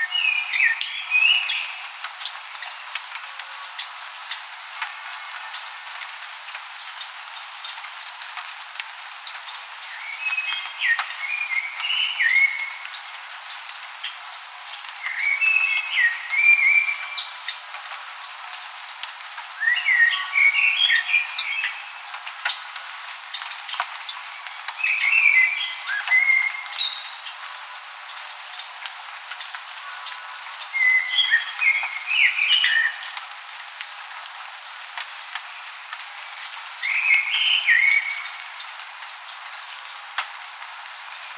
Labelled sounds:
Common Blackbird (Turdus merula)
- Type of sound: song